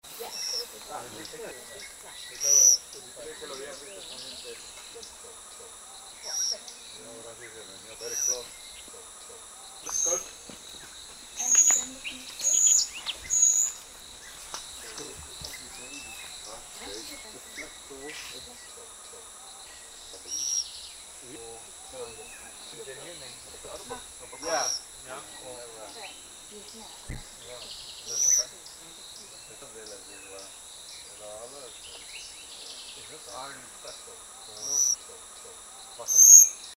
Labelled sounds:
Yellow-olive Flatbill (Tolmomyias sulphurescens)
- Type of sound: call
- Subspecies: cinereiceps
- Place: Bosque del Rio Tigre Lodge, Osa Peninsula, Costa Rica
- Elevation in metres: 100
- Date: 2012-07-01